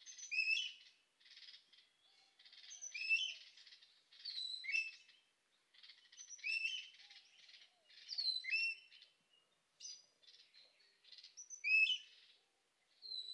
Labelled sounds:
Red-billed Blue Magpie (Urocissa erythroryncha)
- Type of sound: call